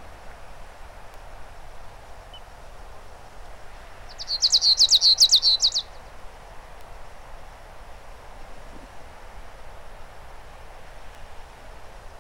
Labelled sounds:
Stripe-tailed Yellow Finch (Sicalis citrina)
- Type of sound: song